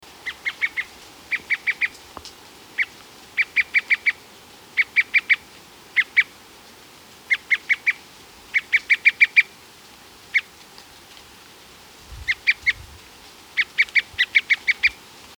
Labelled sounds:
Rufous-margined Antwren (Herpsilochmus rufimarginatus)
- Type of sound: call
- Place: Bonito, Bahia, Brazil
- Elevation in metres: 950
- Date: 2020-09-01 08:00